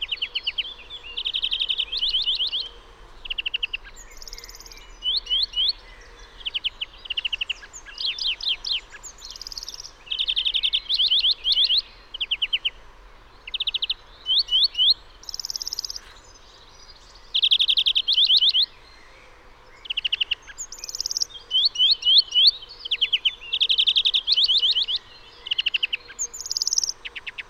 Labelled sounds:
European Greenfinch (Chloris chloris)
- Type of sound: song